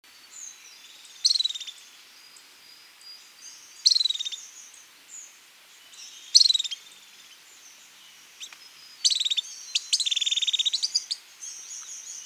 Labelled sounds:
Mottle-cheeked Tyrannulet (Phylloscartes ventralis)
- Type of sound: song
- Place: Road to Pedra do Baú, Campos do Jordão, SP, Brazil
- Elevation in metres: 1700
- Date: 2002-04-04 06:14
- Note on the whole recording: Montane forest edge